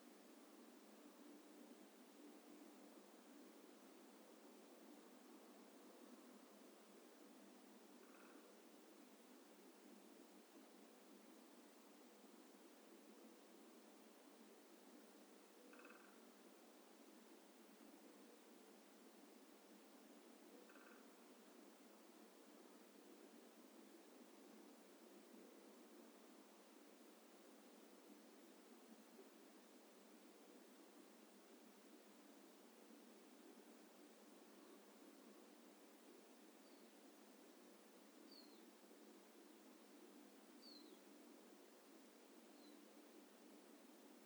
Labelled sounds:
Eurasian Jay (Garrulus glandarius)
- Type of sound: call